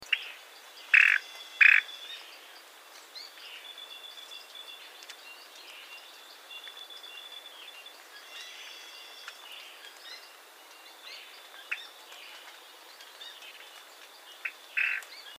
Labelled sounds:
Ochre-faced Tody-Flycatcher (Poecilotriccus plumbeiceps)
- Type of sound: song
- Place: Abra Maruncunca, Puno, Peru
- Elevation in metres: 2050
- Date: 2009-11-08 07:30